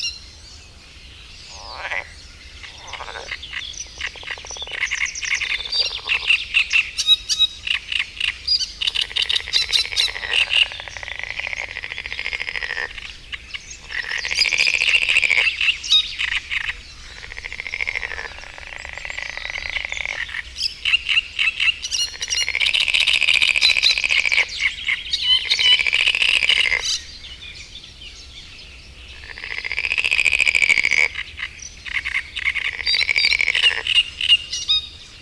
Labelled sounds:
Marsh Frog (Pelophylax ridibundus)
- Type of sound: advertisement call